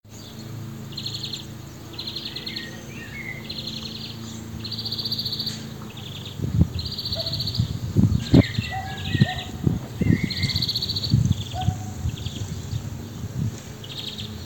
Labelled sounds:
European Greenfinch (Chloris chloris)
- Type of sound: song
- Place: Cuenca Alta del Manzanares (near Soto del Real), Madrid, Comunidad de Madrid, Spain
- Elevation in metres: 950
- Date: 2021-04-10 14:10
- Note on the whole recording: Grabado en urbanización de baja densidad de población con abundante arbolado